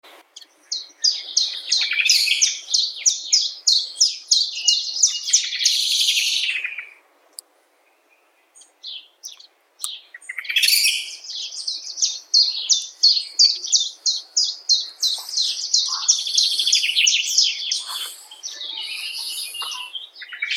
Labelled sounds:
Common Chiffchaff (Phylloscopus collybita)
- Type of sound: call, song
- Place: Bobingen / Schwettinger -in Bayern, Germany
- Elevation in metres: 516
- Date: 2018-05-11
- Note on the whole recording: "& tret calls" -- in village-habitat in a residential area (near my home Kursana). this area is with well lay out gardens, ways ...and at all beautyfull nature. place: (( KUSAvillagEhoMeWALK-002-A-b )) . day/time: >Friday11.05.2019-- ? a clock.MEZ here: ID: ...song & tret calls ( [ birWALK!!-maJUs-2018 ]) . all birds this little walk-tour now... hear here . all little walk-tours... month: 05 year: 2018 hear here